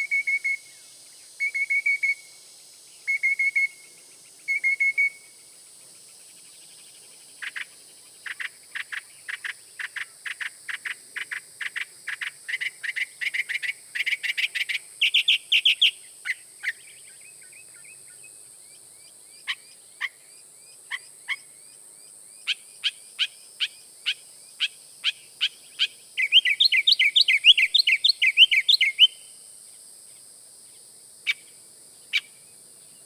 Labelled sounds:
Northern Mockingbird (Mimus polyglottos)
- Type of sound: song